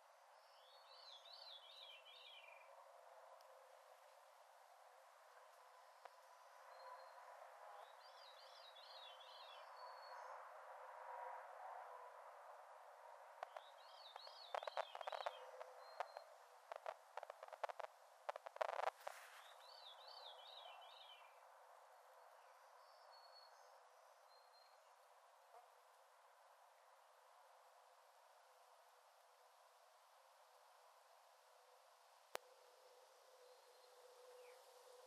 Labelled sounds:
Veery (Catharus fuscescens)